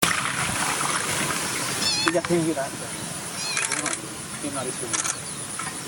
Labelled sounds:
Pheasant-tailed Jacana (Hydrophasianus chirurgus)
- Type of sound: flight call
- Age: adult
- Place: Wakema (near Shwelaung), Myaungmya, Ayeyarwady, Myanmar
- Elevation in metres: 0
- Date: 2018-08-21 09:30